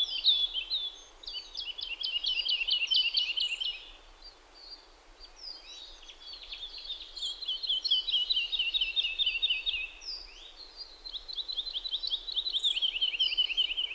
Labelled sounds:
Woodlark (Lullula arborea)
- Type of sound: song